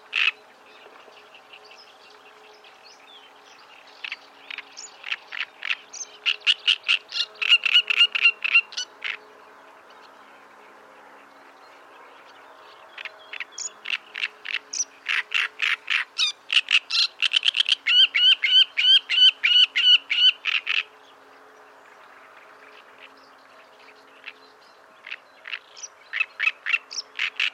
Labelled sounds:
Great Reed Warbler (Acrocephalus arundinaceus)
- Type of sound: song